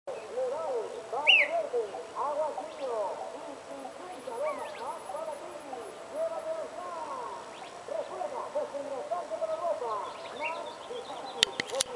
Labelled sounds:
Blue Mockingbird (Melanotis caerulescens)
- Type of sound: call
- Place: Ecatepec de Morelos, Ecatepec, State of Mexico, Mexico
- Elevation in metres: 2300
- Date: 2022-08-05 09:30